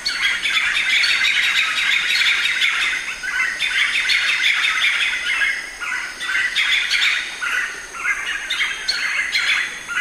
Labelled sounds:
White-fronted Nunbird (Monasa morphoeus)
- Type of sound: song